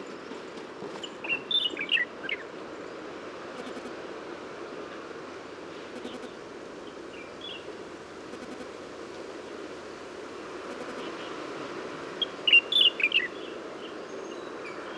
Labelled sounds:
Light-vented Bulbul (Pycnonotus sinensis)
- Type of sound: song